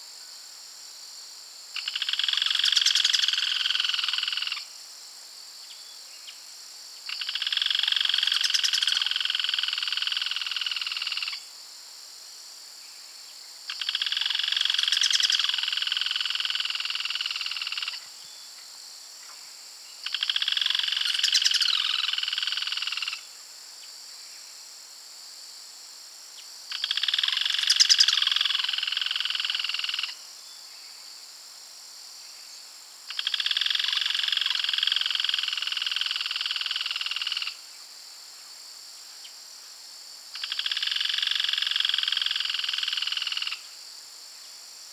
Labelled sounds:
Yellow-chinned Spinetail (Certhiaxis cinnamomeus)